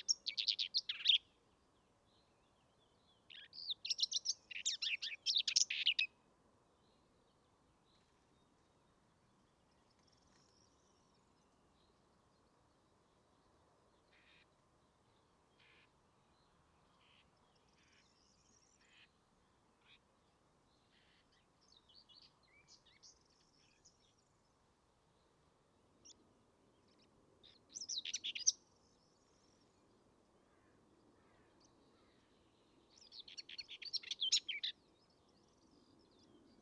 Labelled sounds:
Common Whitethroat (Curruca communis)
- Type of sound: song